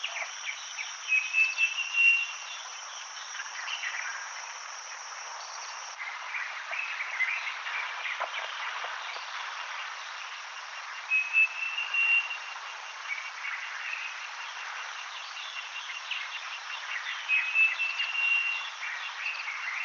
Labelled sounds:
Scaly-breasted Illadopsis (Illadopsis albipectus)
- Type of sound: song
- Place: Nr. Rondo Retreat, Kakamega Forest, Kakamega, Kenya
- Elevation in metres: 1600
- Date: 2016-03-25 06:30
- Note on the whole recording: Dense secondary forest. Recording filtered